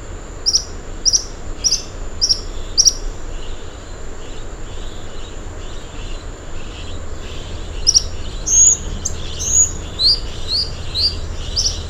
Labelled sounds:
Scaly-breasted Hummingbird (Phaeochroa cuvierii)
- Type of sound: song